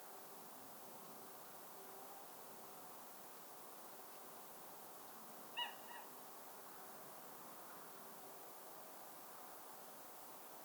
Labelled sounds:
Eurasian Coot (Fulica atra)
- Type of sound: flight call, nocturnal flight call
- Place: Arnhem, Arnhem, Gelderland, Netherlands
- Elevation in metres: 10
- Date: 2019-10-20 02:52